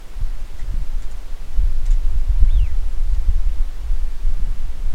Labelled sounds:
Eurasian Wigeon (Mareca penelope)
- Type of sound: nocturnal flight call
- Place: Great Britain (near Hemel Hempstead), Hertfordshire, England, United Kingdom
- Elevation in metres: 100
- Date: 2021-01-22 22:30